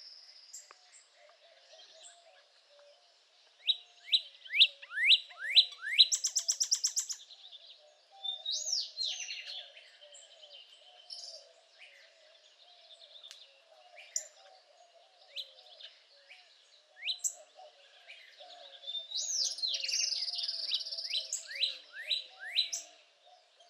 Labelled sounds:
Northern Cardinal (Cardinalis cardinalis)